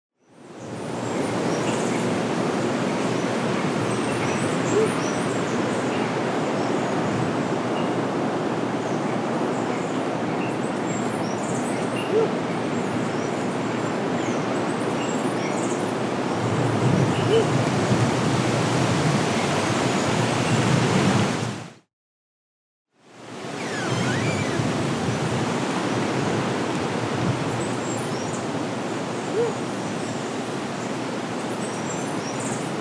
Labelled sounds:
Trinidad Motmot (Momotus bahamensis)
- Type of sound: song
- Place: Blue Waters Inn, Speyside, Tobago, Trinidad & Tobago
- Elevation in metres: 30
- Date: 2019-02-24 06:30
- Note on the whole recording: Song in response to playback from a bird without racket tails perched about 3-7m up at edge of semi-deciduous woodland on grounds of hotel. Wind and wave noise